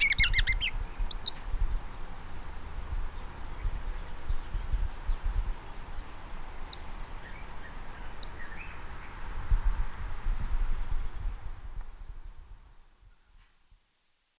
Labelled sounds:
Ruby-crowned Kinglet (Corthylio calendula)
- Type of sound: song